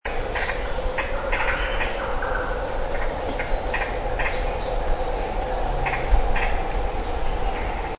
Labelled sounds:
Lettered Aracari (Pteroglossus inscriptus)
- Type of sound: call
- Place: Tucuruí dam, left margin of the lake, state of Pará, Brazil
- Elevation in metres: 70
- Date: 2007-10-01 08:30